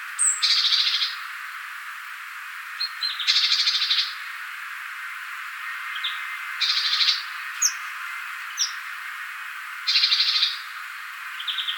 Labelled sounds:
Great Tit (Parus major)